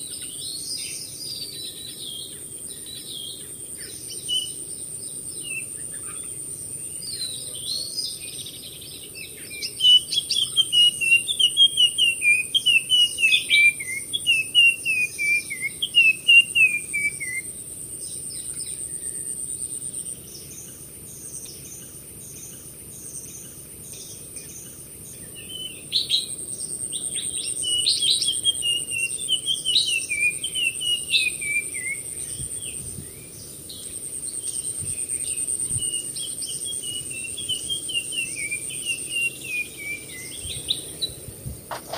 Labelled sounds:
Puff-throated Babbler (Pellorneum ruficeps)
- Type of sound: song